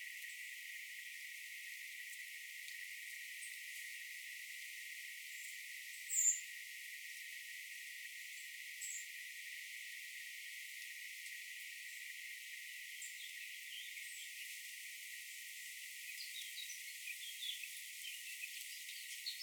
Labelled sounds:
Common Blackbird (Turdus merula)
- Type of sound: call